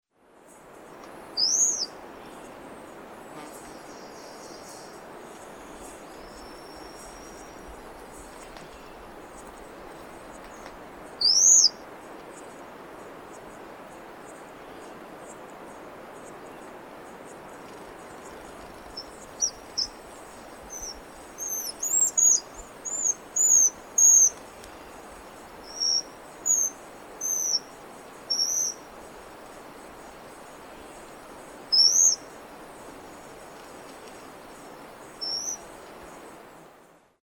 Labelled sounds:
Slaty-backed Chat-Tyrant (Ochthoeca cinnamomeiventris)
- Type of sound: begging call, song
- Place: Napo: upper Cordillera de los Huacamayos, Ecuador
- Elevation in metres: 2200
- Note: Moore et al. 2013: Bird Sounds of Ecuador DVD Adult and juvenile